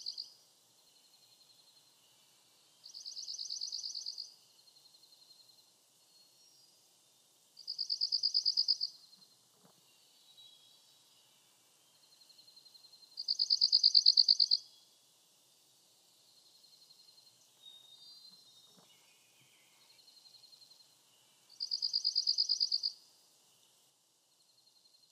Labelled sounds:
Chipping Sparrow (Spizella passerina)
- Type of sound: song